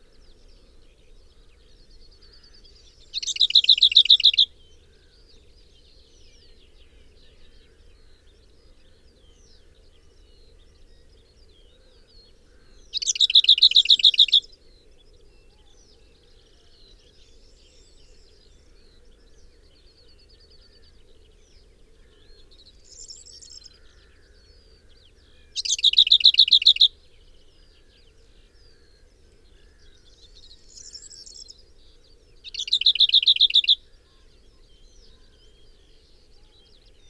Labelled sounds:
Lesser Whitethroat (Curruca curruca)
- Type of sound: song